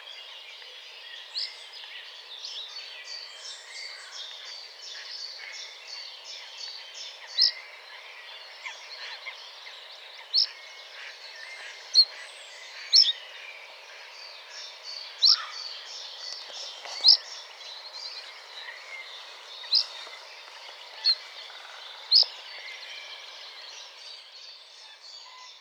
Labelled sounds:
Common Reed Bunting (Emberiza schoeniclus)